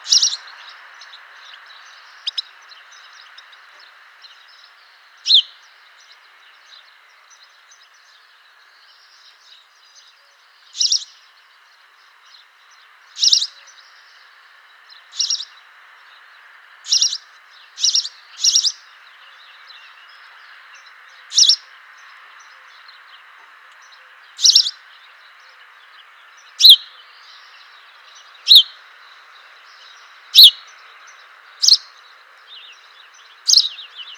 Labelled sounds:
House Sparrow (Passer domesticus)
- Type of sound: song